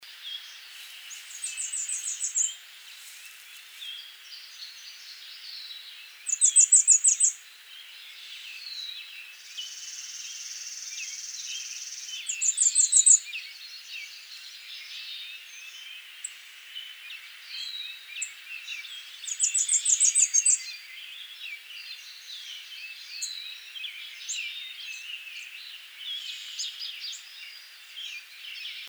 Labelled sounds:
Cape May Warbler (Setophaga tigrina)
- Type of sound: call, song
- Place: Elkins Park, PA, United States
- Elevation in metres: 60
- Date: 2013-05-15 07:30